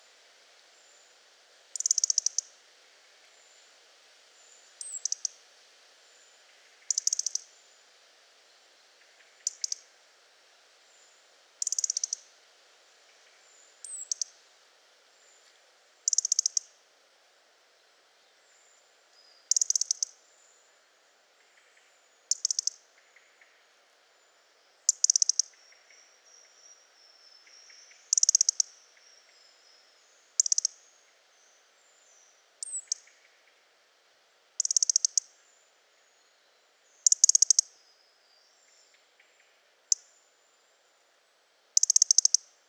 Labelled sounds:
European Robin (Erithacus rubecula)
- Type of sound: alarm call
- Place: Landkreis Vorpommern-Greifswald (near Weitenhagen), Mecklenburg-Vorpommern, Germany
- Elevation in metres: 50
- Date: 2021-07-25 11:40
- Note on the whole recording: bird sat in a hazel bush; about 10m away; Tascam DR-100 MKiii + 40cm parabola; wav: 48 kHz 24 bit; 1m07s; mp3: 320 kbps; HP 1000 Hz 12 dB; 56s